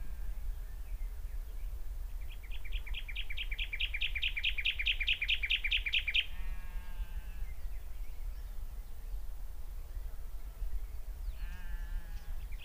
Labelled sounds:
Bangwa Forest Warbler (Bradypterus bangwaensis)
- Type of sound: song